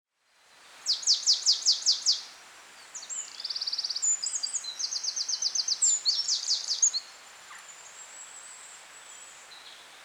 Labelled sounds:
Marsh Tit (Poecile palustris)
- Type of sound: song
- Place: L'âne qui vole (near Cordes-sur-Ciel), Tarn, Occitanie, France
- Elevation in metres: 180
- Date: 2023-03-13 13:55